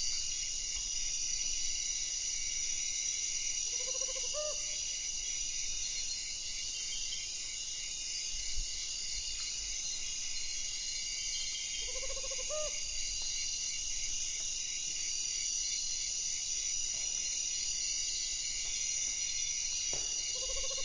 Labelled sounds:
Tropical Screech Owl (Megascops choliba)
- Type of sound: song